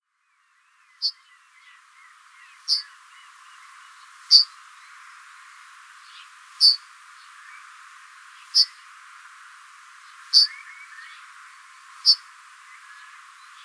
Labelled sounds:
Yellowhammer (Emberiza citrinella)
- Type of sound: call
- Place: Levanger, Levanger, Nord-Trøndelag, Norway
- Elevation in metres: 20
- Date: 2015-04-21 06:00